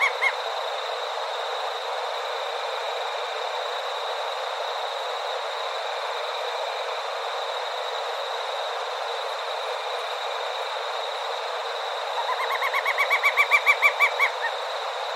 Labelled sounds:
Koepcke's Screech Owl (Megascops koepckeae)
- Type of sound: song